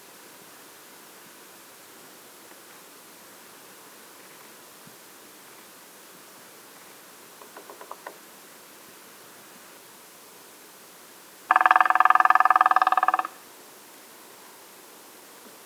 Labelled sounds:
Grey-headed Woodpecker (Picus canus)
- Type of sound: drumming